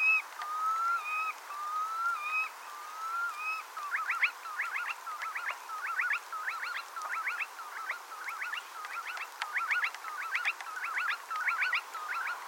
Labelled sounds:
Red Knot (Calidris canutus)